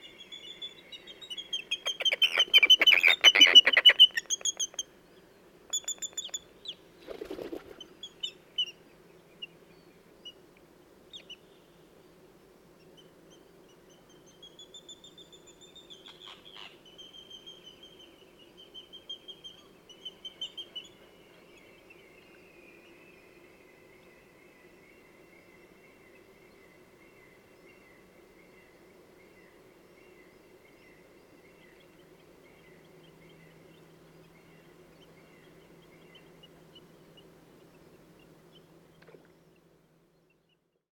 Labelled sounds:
Arctic Tern (Sterna paradisaea)